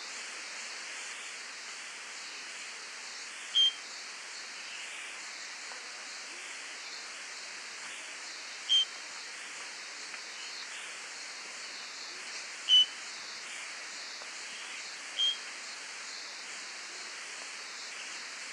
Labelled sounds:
Fiery-capped Manakin (Machaeropterus pyrocephalus)
- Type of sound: song